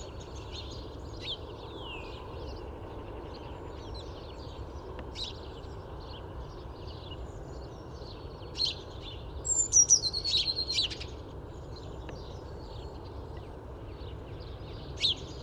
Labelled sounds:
Eurasian Blue Tit (Cyanistes caeruleus)
- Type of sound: song